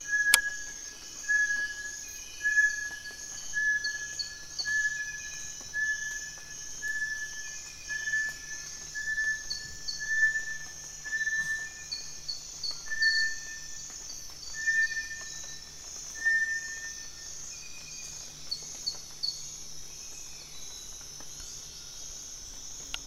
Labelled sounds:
Bartlett's Tinamou (Crypturellus bartletti)
- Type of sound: song
- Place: Sinchichicta 1, Orellana, Ecuador
- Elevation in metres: 220
- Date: 2014-08-03 18:00
- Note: Terra firme forest Maybe a Tinamus major?